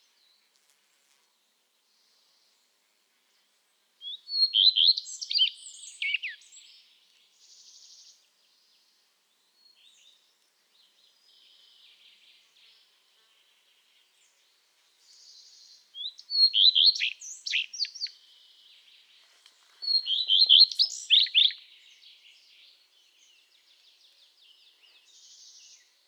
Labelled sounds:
Common Redstart (Phoenicurus phoenicurus)
- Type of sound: song